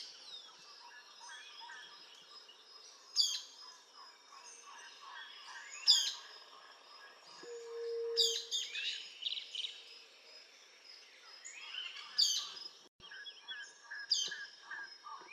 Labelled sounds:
Social Flycatcher (Myiozetetes similis)